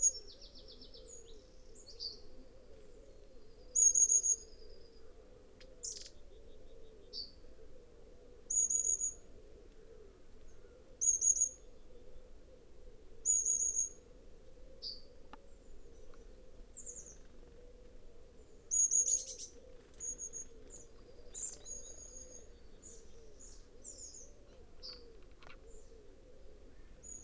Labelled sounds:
Long-tailed Tit (Aegithalos caudatus)
- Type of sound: call
- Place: Ryedale District (near West Lutton), North Yorkshire, England, United Kingdom
- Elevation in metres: 90
- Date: 2017-08-06 07:06